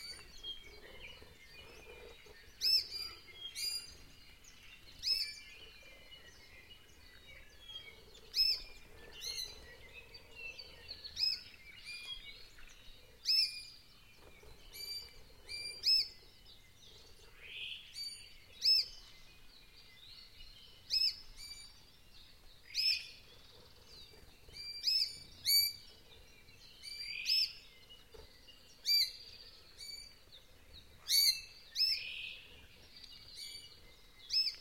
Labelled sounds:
Hawaii Creeper (Loxops mana)